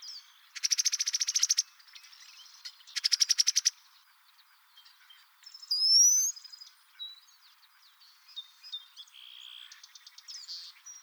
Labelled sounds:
Brown-headed Cowbird (Molothrus ater)
- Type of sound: call